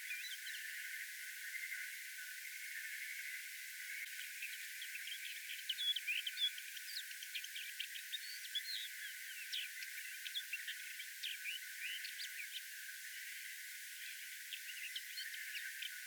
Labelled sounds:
Hume's Whitethroat (Sylvia althaea)
- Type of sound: song